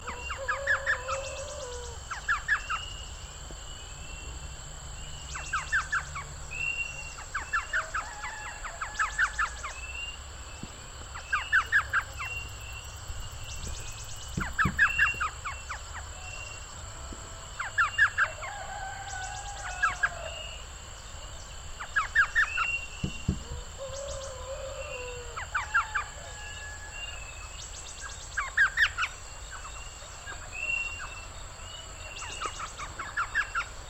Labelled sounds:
Elf Owl (Micrathene whitneyi)
- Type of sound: song
- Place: Presa de los carros, Chietla, Puebla, Mexico
- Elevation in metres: 1100
- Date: 2016-07-14 06:30
- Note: wildtronics mono amplified DR05 tripod Rooster